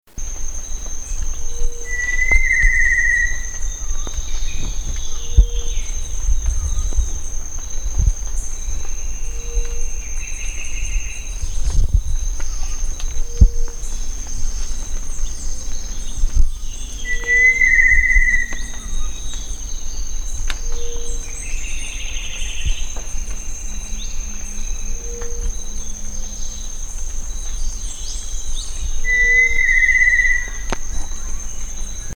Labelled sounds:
Little Tinamou (Crypturellus soui)
- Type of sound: song
- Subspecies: harterti
- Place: Rio Palenque, Patricia Pilar, Pichincha, Ecuador
- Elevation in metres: 300
- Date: 2003-11-09 7:00